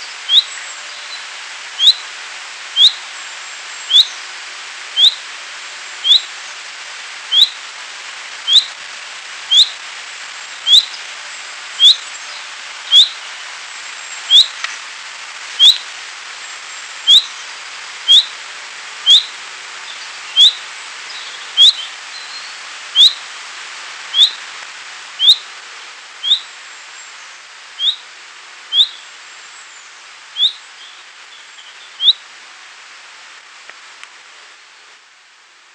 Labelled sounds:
Common Chaffinch (Fringilla coelebs)
- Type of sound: call